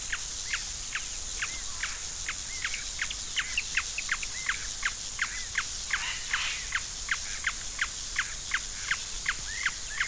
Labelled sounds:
Black-bellied Antwren (Formicivora melanogaster)